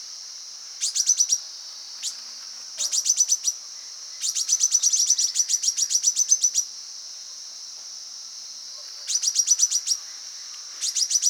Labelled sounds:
Crimson Sunbird (Aethopyga siparaja)